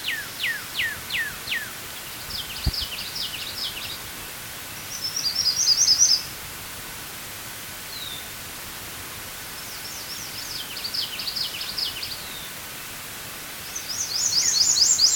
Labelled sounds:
Prothonotary Warbler (Protonotaria citrea)
- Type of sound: song